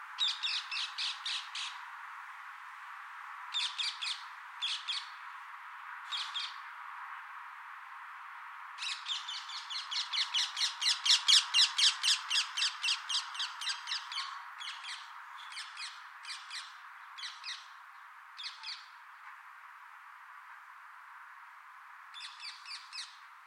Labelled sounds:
Rose-ringed Parakeet (Psittacula krameri)
- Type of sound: call
- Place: Maarssen, Stichtse Vecht, Utrecht, Netherlands
- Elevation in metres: 0
- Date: 2020-11-06 17:06